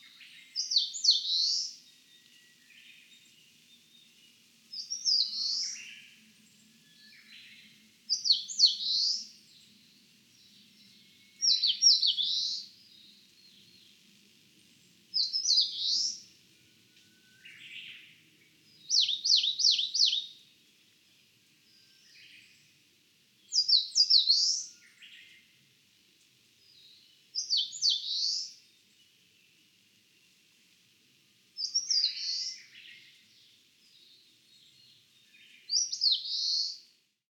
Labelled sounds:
Eastern Crowned Warbler (Phylloscopus coronatus)
- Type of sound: song